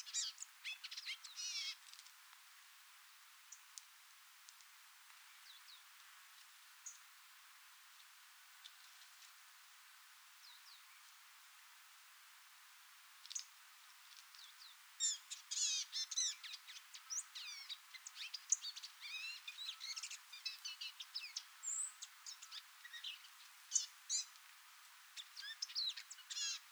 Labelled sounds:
Blue-grey Gnatcatcher (Polioptila caerulea)